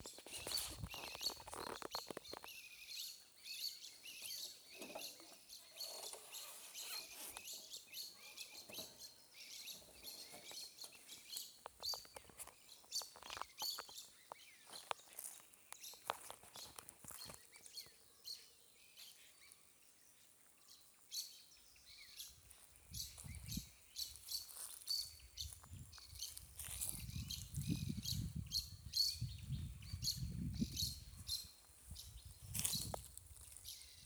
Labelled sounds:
Rufous Babbler (Argya subrufa)
- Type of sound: alarm call
- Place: Konni Forest, Pathanamthitta, Kerala, India
- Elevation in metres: 60
- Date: 2016-03-06 10:30
- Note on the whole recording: Rufous Babbler birds were alerted by our presence and made this call. The place was inside the Konni Forest Division, Mannarappara Range. Forest type is moist deciduous